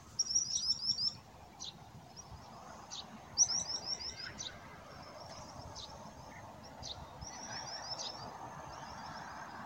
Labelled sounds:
Common Sandpiper (Actitis hypoleucos)
- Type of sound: flight call
- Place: Oprisavci, Općina Oprisavci, Brodsko-posavska županija, Croatia
- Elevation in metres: 80
- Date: 2021-07-25 08:30